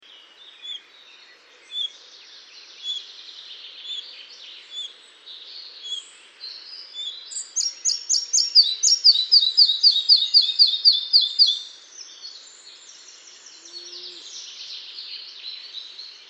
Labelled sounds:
Red-breasted Flycatcher (Ficedula parva)
- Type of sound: call, song
- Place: Snipebro, Floda, Västergötland, Sweden
- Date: 2008-06-14
- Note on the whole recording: Song and call from an adult male